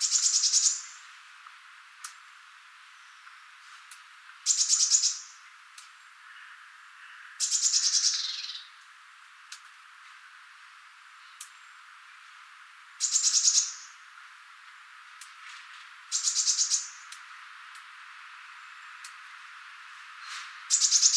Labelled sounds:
Eurasian Blue Tit (Cyanistes caeruleus)
- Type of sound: 'alarm angry'